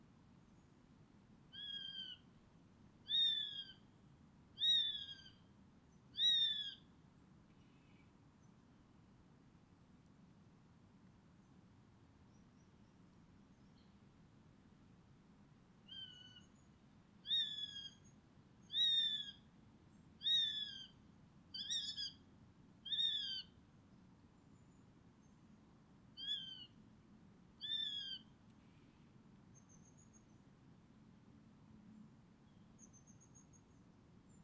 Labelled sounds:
Eurasian Sparrowhawk (Accipiter nisus)
- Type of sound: call
- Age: juvenile
- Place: Dahme-Spreewald (near Königs Wusterhausen), Brandenburg, Germany
- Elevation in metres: 50
- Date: 2023-07-23 09:30
- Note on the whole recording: 1 individual